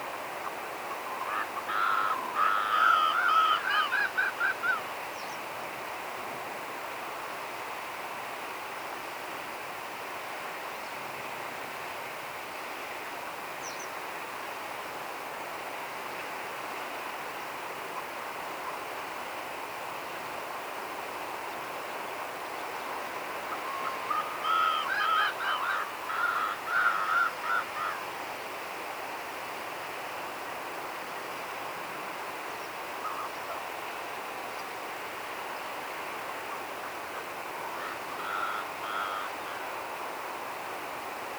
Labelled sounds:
Slender-billed Gull (Chroicocephalus genei)
- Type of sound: song